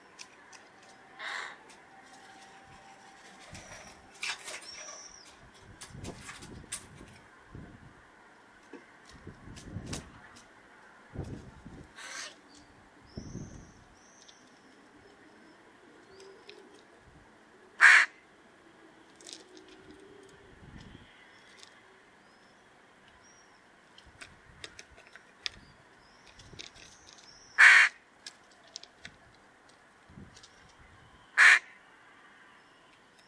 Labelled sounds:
Hooded Crow (Corvus cornix)
- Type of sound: begging call, call
- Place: Berlin-Kreuzberg, Germany
- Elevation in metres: 40
- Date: 2022-07-22 08:28